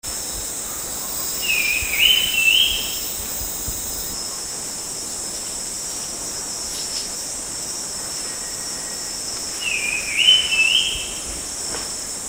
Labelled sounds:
White-chested Babbler (Pellorneum rostratum)
- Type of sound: song
- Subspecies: macropterum
- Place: Borneo Rainforest Lodge, Danum Valley, Sabah, Borneo, Malaysia
- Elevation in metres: 200
- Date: 2009-08-10
- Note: Bird in lower canopy next to a river